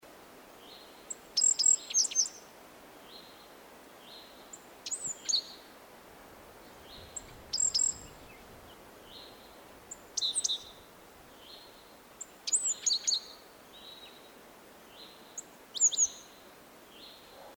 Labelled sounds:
Five-striped Sparrow (Amphispizopsis quinquestriata)
- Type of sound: song
- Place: Sycamore Canyon, Pajarito Mtns, Santa Cruz County, Arizona, United States
- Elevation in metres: 1060
- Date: 2009-07-18 09:57